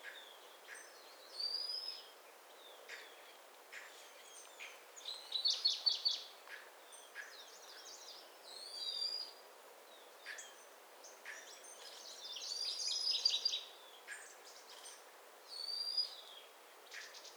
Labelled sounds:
Lady Amherst's Pheasant (Chrysolophus amherstiae)